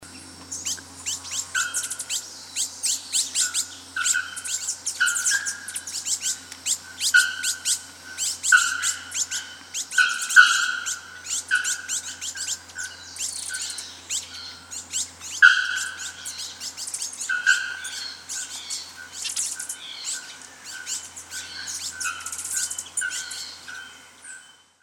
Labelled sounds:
Green-headed Tanager (Tangara seledon)
- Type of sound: call
- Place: Camamu, BA. Near Orojó, Brazil
- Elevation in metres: 50
- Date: 2001-11-04 08:40
- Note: Cacao plantation in humid forest near Oroj—. Several birds fairly high in an emergent